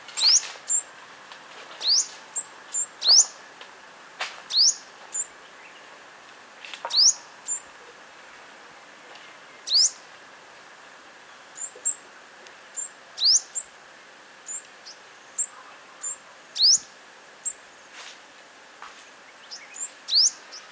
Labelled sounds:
Olive-backed Sunbird (Cinnyris jugularis)
- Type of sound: call